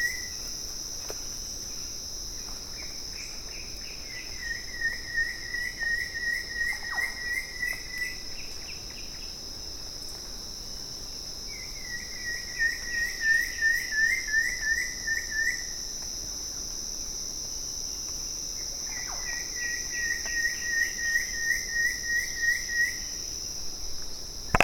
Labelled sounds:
Fulvous Antshrike (Frederickena fulva)
- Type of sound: song